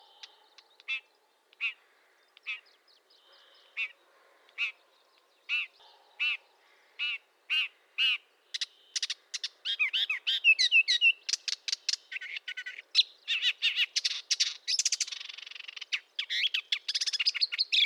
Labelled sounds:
Thick-billed Warbler (Arundinax aedon)
- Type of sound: song
- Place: Kabansky District, Buryatia, Russian Federation
- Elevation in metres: 440
- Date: 2019-06-26 05:00